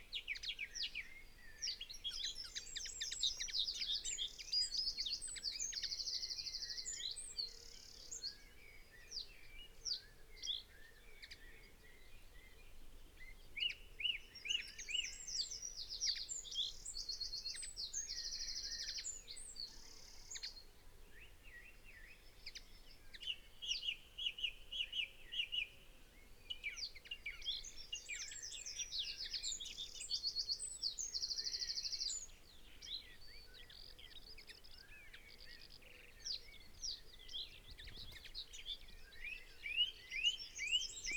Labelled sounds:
Common Reed Bunting (Emberiza schoeniclus)
- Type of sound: song